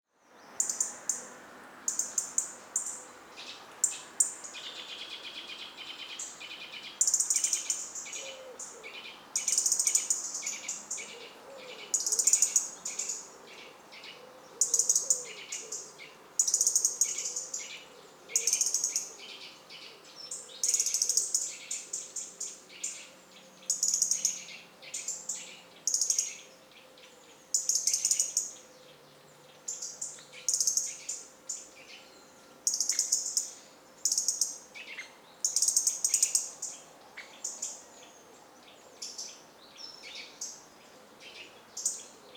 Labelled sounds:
European Robin (Erithacus rubecula)
- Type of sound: call
- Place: L'âne qui vole (near Cordes-sur-Ciel), Tarn, Occitanie, France
- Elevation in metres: 180
- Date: 2022-09-13 07:35